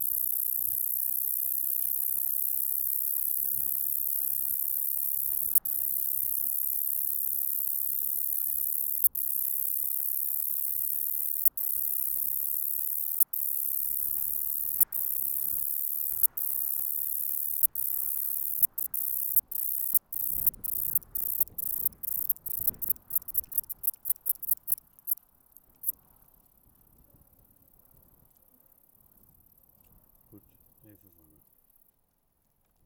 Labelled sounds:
Large Saw-tailed Bush-cricket (Polysarcus denticauda)
- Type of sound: calling song